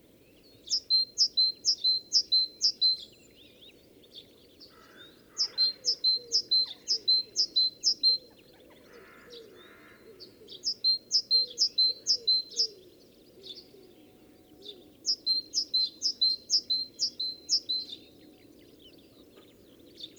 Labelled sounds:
Great Tit (Parus major)
- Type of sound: song